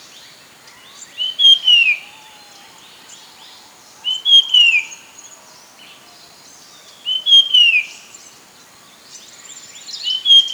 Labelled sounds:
Puff-throated Babbler (Pellorneum ruficeps)
- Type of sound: song